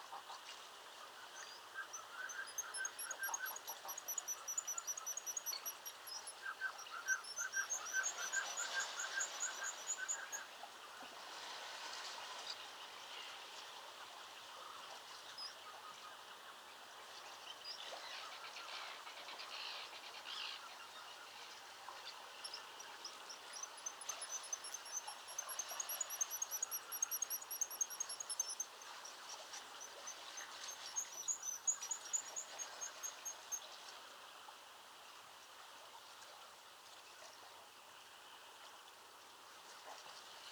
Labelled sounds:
Black Guillemot (Cepphus grylle)